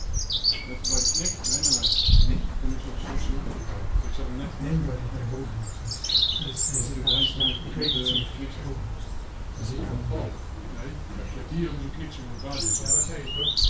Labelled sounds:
European Robin (Erithacus rubecula)
- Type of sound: song
- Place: Roosendaal, Roosendaal, Noord-Brabant, Netherlands
- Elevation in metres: 10
- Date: 2021-04-03 13:00